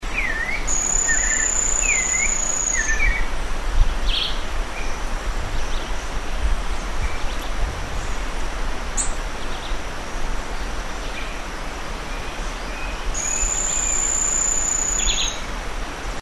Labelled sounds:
Ochre-collared Piculet (Picumnus temminckii)
- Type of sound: song
- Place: Serra do Prata, Sambaqui Rd, S of Morretes, e Paraná, Brazil
- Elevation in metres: 15
- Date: 1998-12-16 09:17